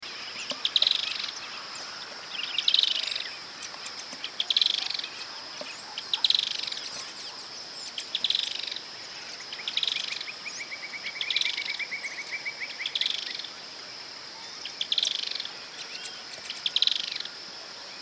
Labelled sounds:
Firewood-gatherer (Anumbius annumbi)
- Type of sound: song
- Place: Viçosa, Minas Gerais, Brazil
- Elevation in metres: 800
- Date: 2013-09-01 09:00